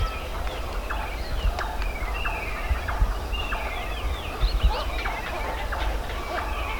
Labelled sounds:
Large-tailed Nightjar (Caprimulgus macrurus)
- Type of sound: song
- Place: Royal Chitwan NP, Temple Tiger Lodge, Nepal
- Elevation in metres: 160
- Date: 1999-03-19 06:00